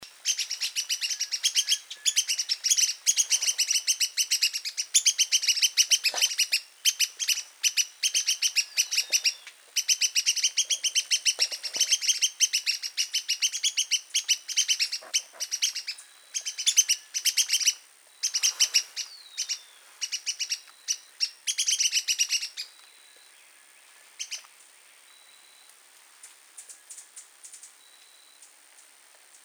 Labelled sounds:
Light-crowned Spinetail (Cranioleuca albiceps)
- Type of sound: alarm call
- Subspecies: discolor
- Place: Corani Aquaduct Road, Cochabamba, Bolivia
- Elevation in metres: 2600
- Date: 2013-09-16 08:00
- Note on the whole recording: Response to playback from a pair about 1.5m up in dense second growth of humid temperate vegetation near powerline cut (which explains the light buzz during the cut)